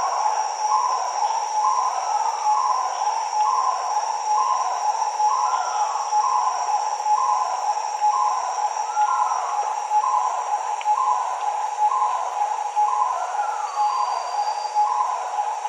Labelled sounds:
Marbled Wood Quail (Odontophorus gujanensis)
- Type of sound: Song